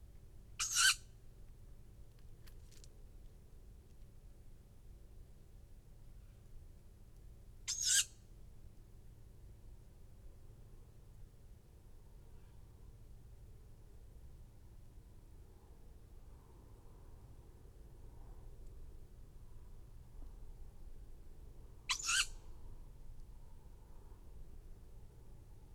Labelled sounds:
Tawny Owl (Strix aluco)
- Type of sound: call